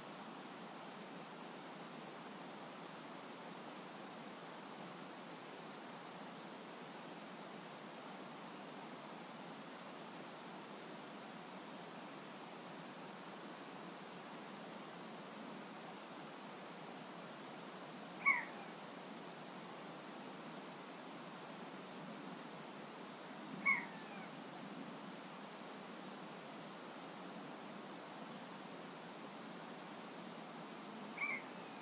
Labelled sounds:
Eurasian Jay (Garrulus glandarius)
- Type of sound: call